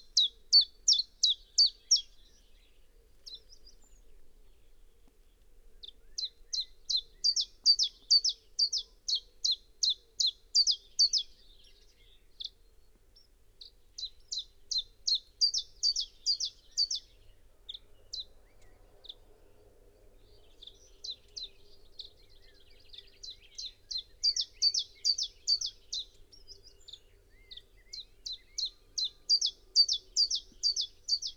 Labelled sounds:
Common Chiffchaff (Phylloscopus collybita)
- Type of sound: song